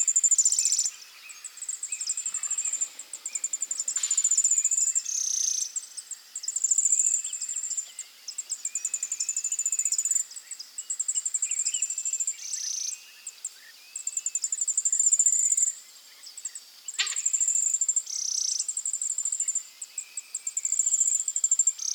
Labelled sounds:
Red-throated Twinspot (Hypargos niveoguttatus)